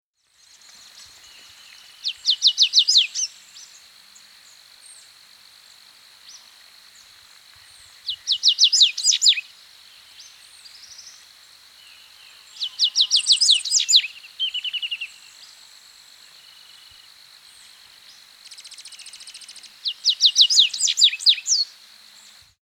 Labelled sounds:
Yellow-bellied Seedeater (Sporophila nigricollis)
- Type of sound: song
- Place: Bosque Bremen, Quindio, Colombia
- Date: 2010-01-03 08:30